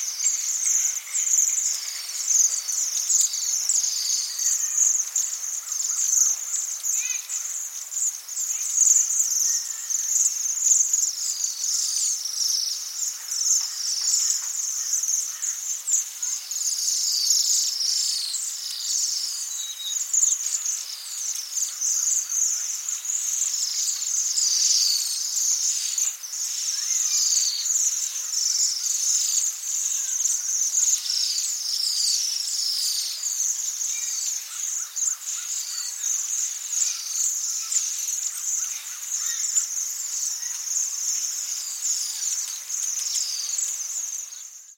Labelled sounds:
Bohemian Waxwing (Bombycilla garrulus)
- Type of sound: call